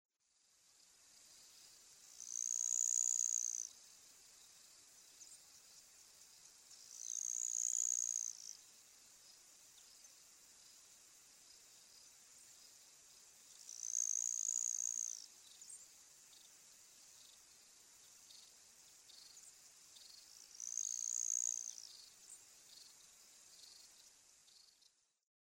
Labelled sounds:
Bay-capped Wren-Spinetail (Spartonoica maluroides)
- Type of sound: Song
- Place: Puente Barral (Arroyo Saladillo), 25 de Mayo, provincia Buenos Aires, Argentina
- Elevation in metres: 45
- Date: 2001-10-13